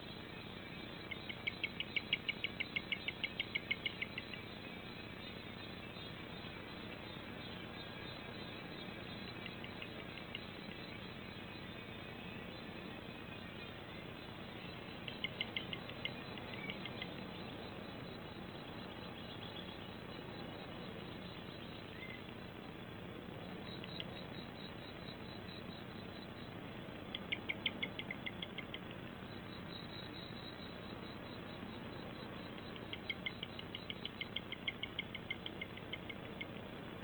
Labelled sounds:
Crested Honey Buzzard (Pernis ptilorhynchus)